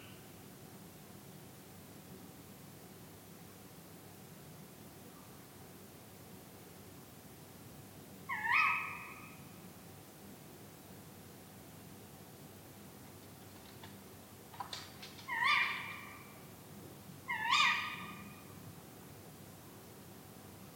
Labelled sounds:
Tawny Owl (Strix aluco)